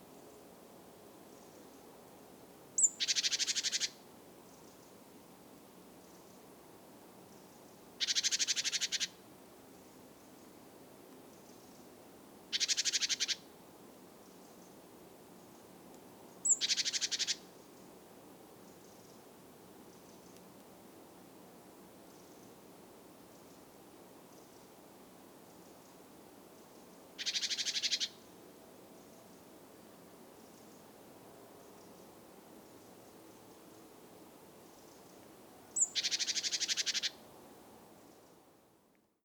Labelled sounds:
Great Tit (Parus major)